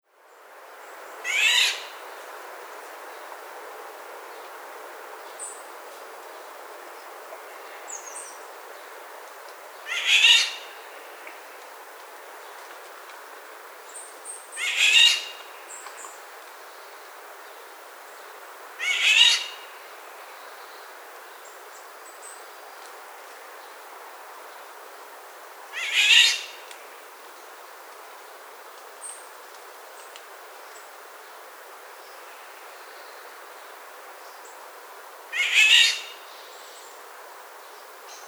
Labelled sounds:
Eurasian Golden Oriole (Oriolus oriolus)
- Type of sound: call
- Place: Sankt Stefan im Rosental, Südoststeiermark, Styria, Austria
- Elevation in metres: 360
- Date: 2014-07-12
- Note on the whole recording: Morning, edge of forest, windy, mix of clouds and sun